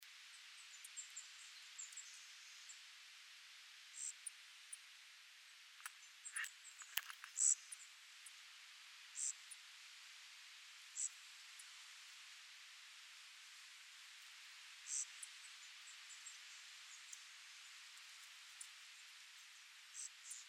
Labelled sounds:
Savannah Sparrow (Passerculus sandwichensis)
- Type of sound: call
- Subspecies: sanctorum
- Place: Isla San Benito Oeste, Baja California, Mexico
- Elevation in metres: 10
- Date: 2019-02-09 10:54
- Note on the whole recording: messy recording of ticks and buzzes; some of my annotation was done into the wind, and I can't make it out, but I think I thought there was an element of alarm at me by an adult and a fledged young bird, even though I had been there for a while, in the open; several intervals shortened to remove partial annotations